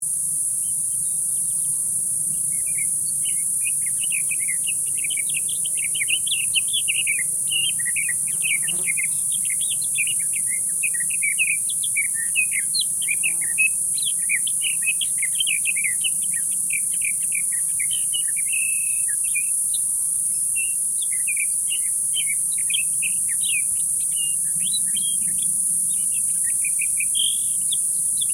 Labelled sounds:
Sage Thrasher (Oreoscoptes montanus)
- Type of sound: song, cicadas
- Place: Sierra Nevada (near Bridgeport), Mono County, California, United States
- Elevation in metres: 2500
- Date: 2021-06-29 09:30